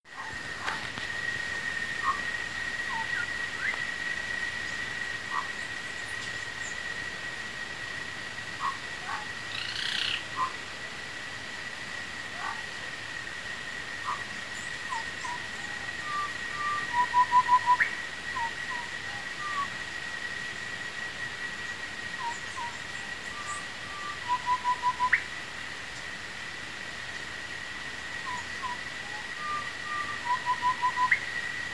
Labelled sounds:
Rufous-and-white Wren (Thryophilus rufalbus)
- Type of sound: call, song
- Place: Minca, Magdalena, Colombia
- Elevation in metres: 550
- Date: 2018-02-14 08:50